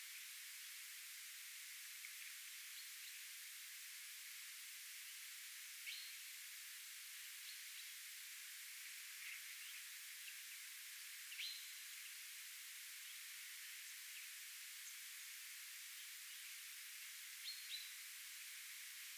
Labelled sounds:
Common Chaffinch (Fringilla coelebs)